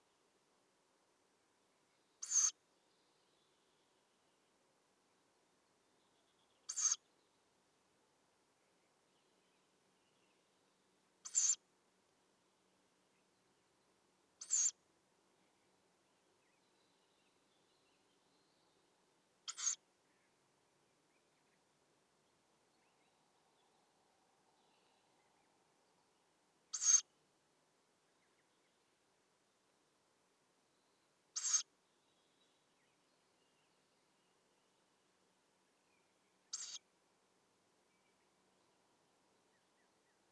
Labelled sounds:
Tawny Owl (Strix aluco)
- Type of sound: begging call